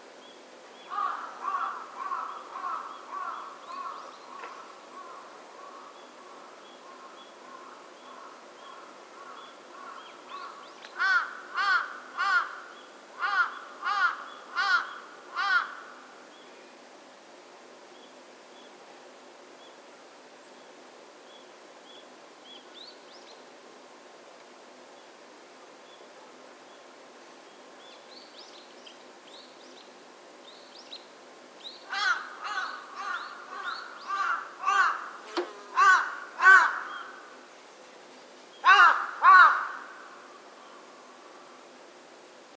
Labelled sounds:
Large-billed Crow (Corvus macrorhynchos)